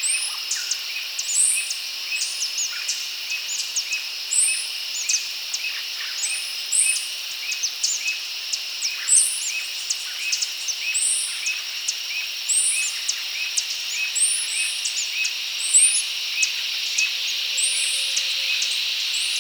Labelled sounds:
Chapman's Swift (Chaetura chapmani)
- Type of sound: call